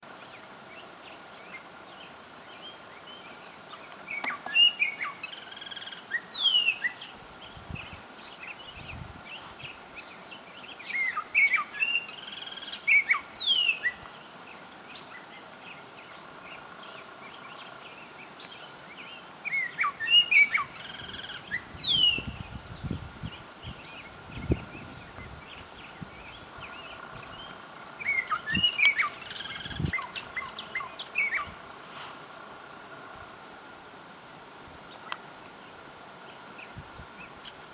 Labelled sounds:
Blue Mockingbird (Melanotis caerulescens)
- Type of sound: song
- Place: Morelia, Michoacán, Mexico
- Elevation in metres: 2000
- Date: 2013-03-26 09:40
- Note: Amplificado 6.2 db